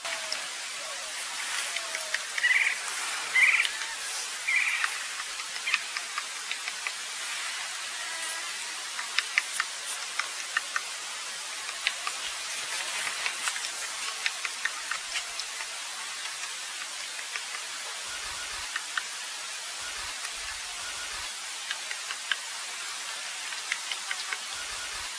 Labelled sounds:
Gila Woodpecker (Melanerpes uropygialis)
- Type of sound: call, drumming
- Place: Tucson, Pima County, Arizona, United States
- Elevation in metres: 800
- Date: 2017-05-03 18:30
- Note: I saw this species, but not during this recording. Sunny, warm, breezy. Desert vegetation: saguaro cactus, prickly pear, velvet mesquite, palo verde, jojoba bushes